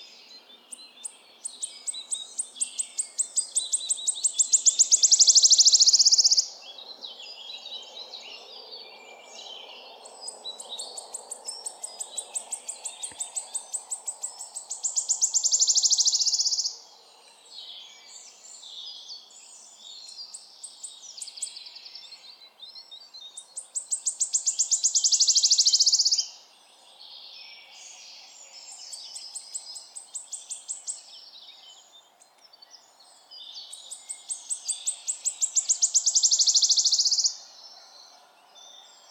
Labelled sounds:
Wood Warbler (Phylloscopus sibilatrix)
- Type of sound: song